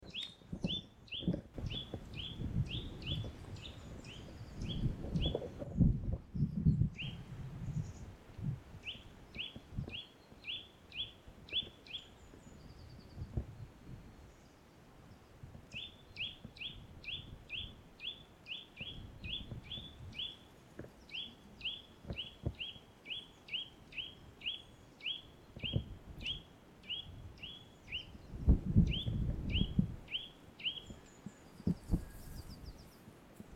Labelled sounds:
Eurasian Nuthatch (Sitta europaea)
- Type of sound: song
- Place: Sierra de Béjar (near Navalmoral de Béjar), Salamanca, Castile and León, Spain
- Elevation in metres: 800
- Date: 2022-02-13 11:30